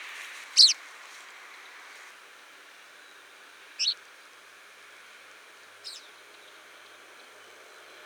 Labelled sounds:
Richard's Pipit (Anthus richardi)
- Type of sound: call, flight call, two types of calls in flight
- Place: Slyudyansky District, Irkutskaya oblast', Russian Federation
- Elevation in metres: 460
- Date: 2019-06-19 06:00